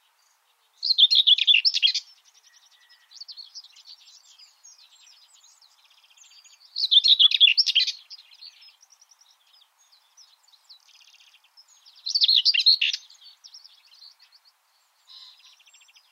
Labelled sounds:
Common Whitethroat (Curruca communis)
- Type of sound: song